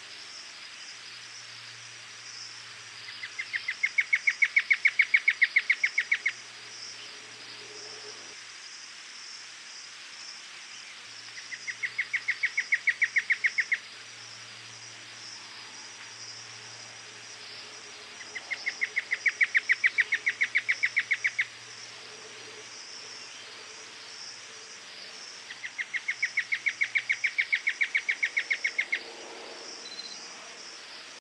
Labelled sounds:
Black-hooded Antwren (Formicivora erythronotos)